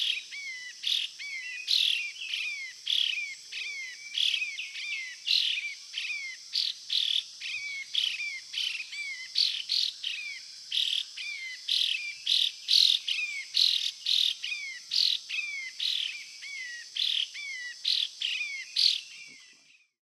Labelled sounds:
Ferruginous Babbler (Pellorneum bicolor)
- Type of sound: call